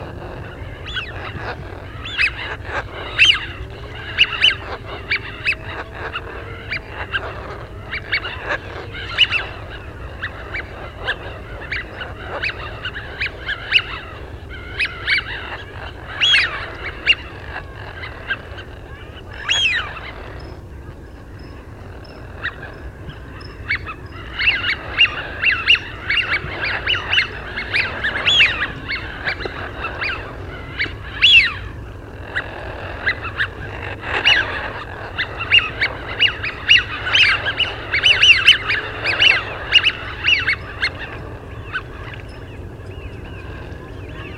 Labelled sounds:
Eurasian Wigeon (Mareca penelope)
- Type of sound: call
- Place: Montfoort, Montfoort, Utrecht, Netherlands
- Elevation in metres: 0
- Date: 2021-01-16 10:10